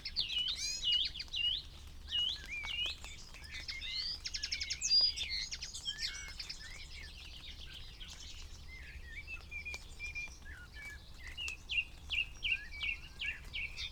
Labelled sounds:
Common Linnet (Linaria cannabina)
- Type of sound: song